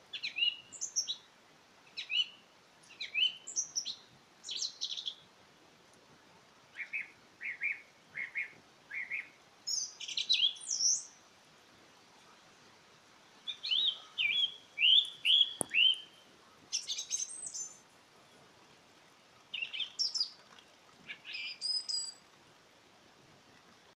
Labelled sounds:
Song Thrush (Turdus philomelos)
- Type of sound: song